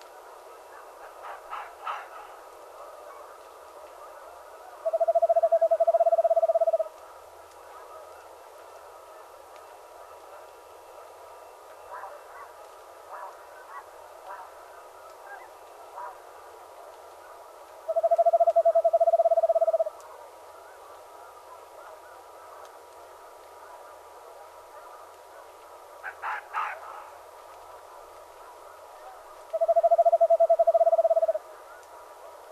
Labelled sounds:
Eastern Screech Owl (Megascops asio)
- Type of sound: song